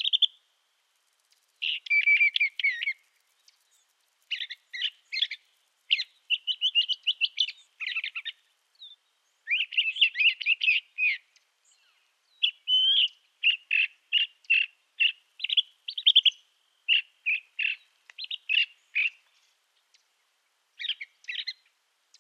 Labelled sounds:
Crissal Thrasher (Toxostoma crissale)
- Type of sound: song